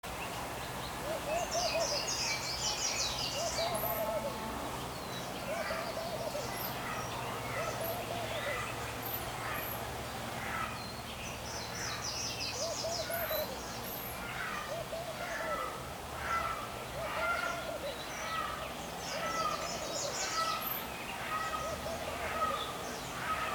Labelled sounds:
Laughing Dove (Spilopelia senegalensis)
- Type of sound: song
- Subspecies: ermanni
- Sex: male
- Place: Kitab, Kitab District, Kashkadarya Province, Uzbekistan
- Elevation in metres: 650
- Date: 2014-05-11 05:30